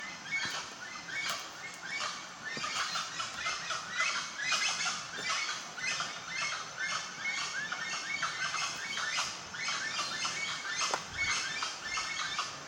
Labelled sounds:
Grey-headed Chachalaca (Ortalis cinereiceps)
- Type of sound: alarm call
- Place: El Valle de Antón, Coclé Province, Panama
- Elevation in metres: 600
- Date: 2021-06-24 15:41
- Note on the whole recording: Creek in background